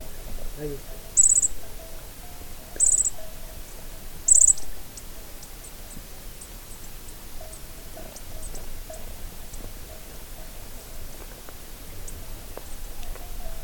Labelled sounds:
American Bushtit (Psaltriparus minimus)
- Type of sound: call
- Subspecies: grindae
- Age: adult
- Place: San Antonio de la Sierra, Baja Sur, Mexico
- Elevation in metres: 750
- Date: 2022-02-05 09:00